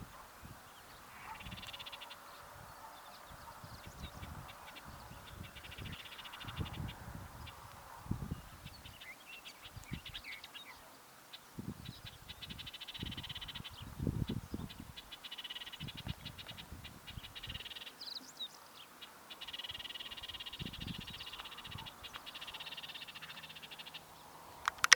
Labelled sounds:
Arabian Warbler (Curruca leucomelaena)
- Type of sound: alarm call
- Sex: female, male
- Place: شرمة, Abha, Aseer Province, Saudi Arabia
- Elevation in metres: 2500
- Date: 2020-06-13 09:00